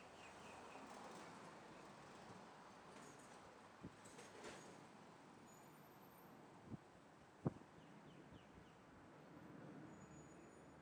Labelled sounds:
Common Myna (Acridotheres tristis)
- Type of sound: song